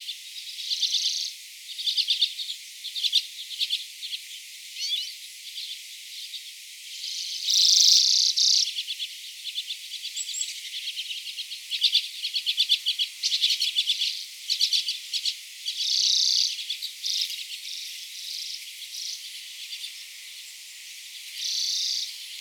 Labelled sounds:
Common Redpoll (Acanthis flammea)
- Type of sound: song
- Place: Sør-Fron, Oppland, Norway
- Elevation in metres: 800
- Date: 2015-04-04 14:00